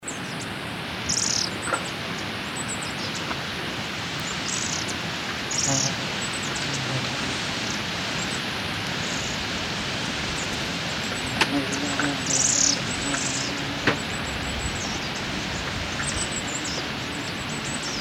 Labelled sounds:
Agile Tit-Tyrant (Uromyias agilis)
- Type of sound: call, calls
- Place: Cotopaxi: La Cantera, Ecuador
- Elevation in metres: 2790
- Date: 1997-08-27 11:30